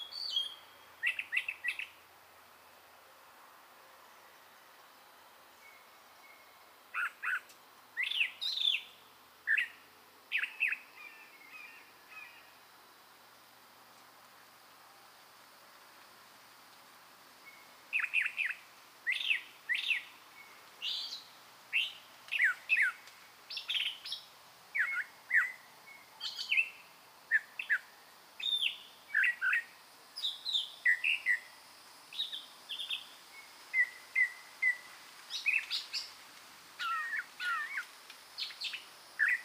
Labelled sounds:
Brown Thrasher (Toxostoma rufum)
- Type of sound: song